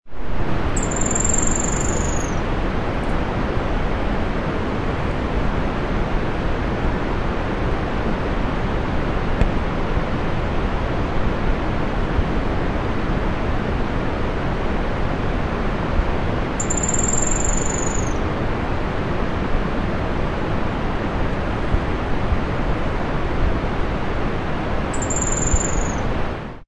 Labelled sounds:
Ocellated Piculet (Picumnus dorbignyanus)
- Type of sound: Song?
- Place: Road above Pozuzo, PN Yanachaga-Chemillen, Pasco, Peru
- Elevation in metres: 1400
- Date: 2010-07-21 15:10
- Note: Male after playback